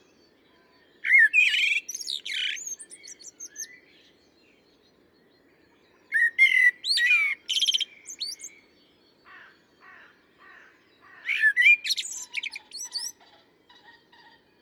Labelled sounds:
Common Blackbird (Turdus merula)
- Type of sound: song